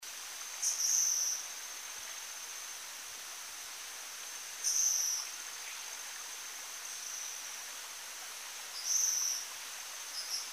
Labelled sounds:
White-throated Kingbird (Tyrannus albogularis)
- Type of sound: dawn song
- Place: Santa Vitória, MG, Brazil
- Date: 2009-12-29 06:25